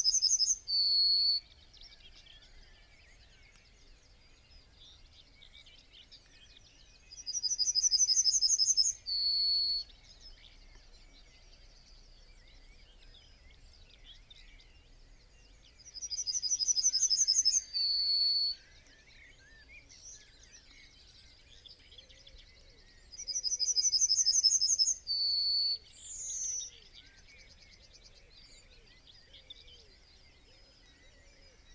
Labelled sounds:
Yellowhammer (Emberiza citrinella)